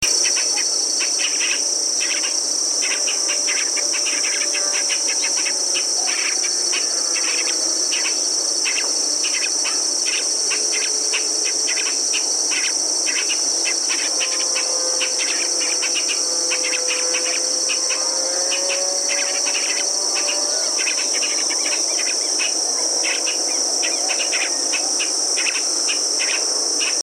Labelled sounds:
Yellow-rumped Marshbird (Pseudoleistes guirahuro)
- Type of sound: call
- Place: São José dos Campos, São Paulo, Brazil
- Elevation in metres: 550
- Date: 2011-12-21 11:30